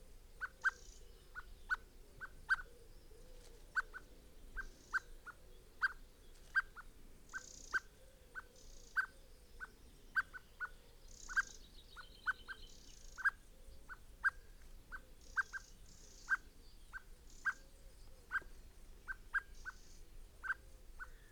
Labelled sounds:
Common Blackbird (Turdus merula)
- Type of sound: alarm call, call
- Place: Ryedale District (near West Lutton), North Yorkshire, England, United Kingdom
- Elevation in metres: 100
- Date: 2014-06-22 06:47